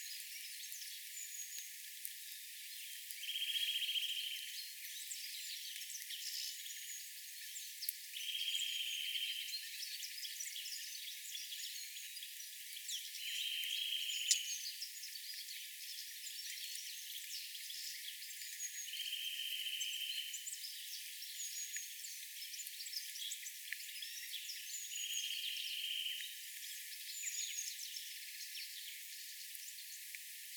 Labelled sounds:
European Goldfinch (Carduelis carduelis)